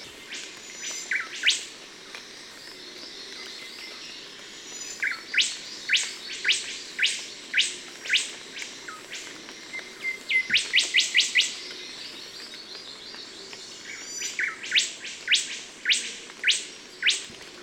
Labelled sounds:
Regent Whistler (Pachycephala schlegelii)
- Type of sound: song